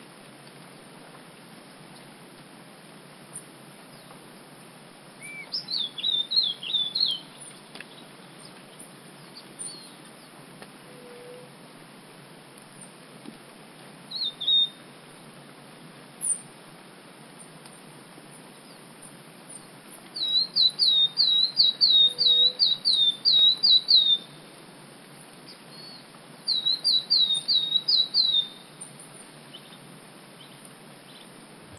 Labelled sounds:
Tropical Gnatcatcher (Polioptila plumbea)
- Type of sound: song